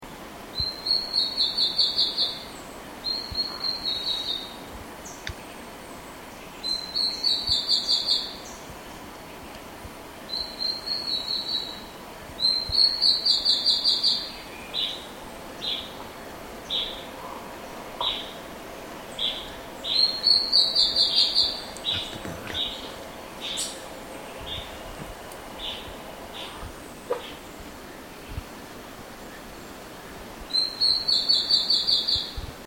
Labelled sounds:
Dull-mantled Antbird (Sipia laemosticta)
- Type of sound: song
- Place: Altos del Maria, Panama
- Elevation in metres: 900
- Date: 2008-03-04 08:00
- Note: Probably two birds, one eventually seen